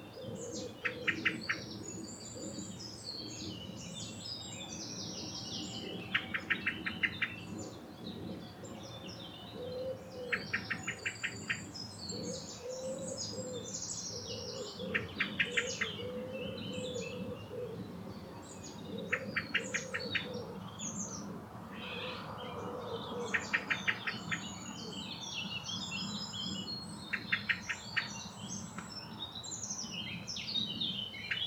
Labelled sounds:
Common Wood Pigeon (Columba palumbus)
- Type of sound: song